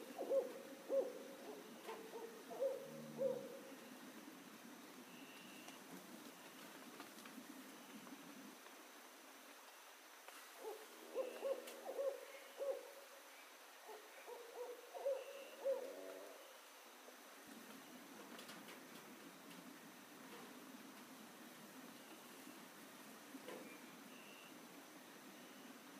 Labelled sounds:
Fulvous Owl (Strix fulvescens)